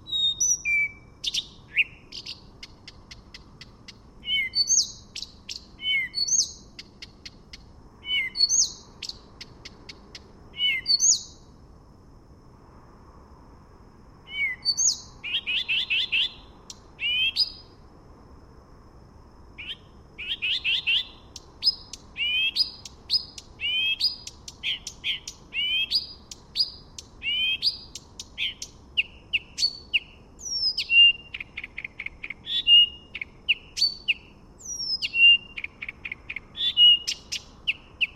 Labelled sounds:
Blyth's Reed Warbler (Acrocephalus dumetorum)
- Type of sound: song